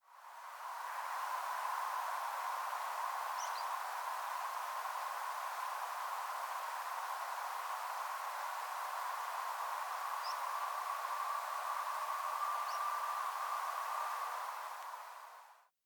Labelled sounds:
Meadow Pipit (Anthus pratensis)
- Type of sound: nocturnal flight call
- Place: Stockholm, Stockholm Municipality, Stockholms län, Sweden
- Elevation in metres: 40
- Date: 2020-09-18 05:30